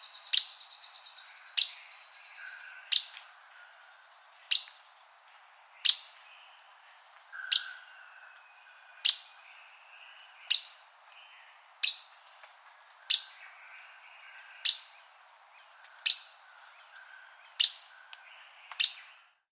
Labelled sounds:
Rufous-breasted Leaftosser (Sclerurus scansor)
- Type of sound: call
- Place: Green Trail, Reserva Ecológica de Guapiaçu, RJ, Brazil
- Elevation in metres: 170
- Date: 2015-11-04 11:00